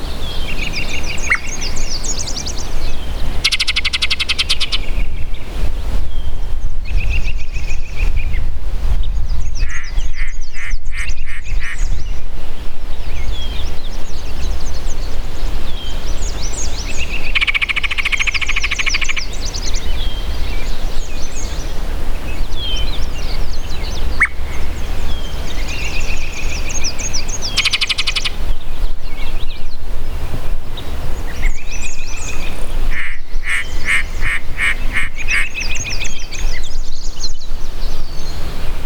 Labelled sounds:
Yellow-breasted Chat (Icteria virens)